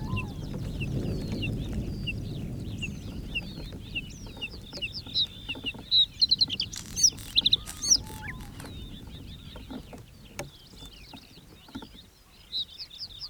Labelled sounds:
Bluethroat (Luscinia svecica)
- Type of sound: song